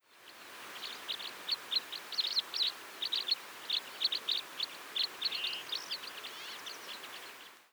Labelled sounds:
Red Crossbill (Loxia curvirostra)
- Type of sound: flight call
- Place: Kõrgessaare Parish, Hiiumaa, Estonia
- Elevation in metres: 20
- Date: 2021-11-13 10:30